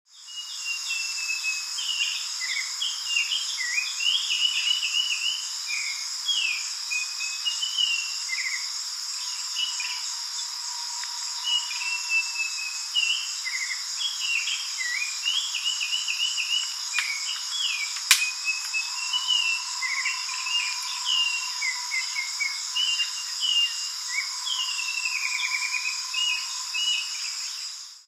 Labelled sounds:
Bearded Scrub Robin (Cercotrichas quadrivirgata)
- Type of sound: song
- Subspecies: quadrivirgata
- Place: Kibwezi Forest, Makueni County, Kenya
- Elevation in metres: 900
- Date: 2017-04-02 07:40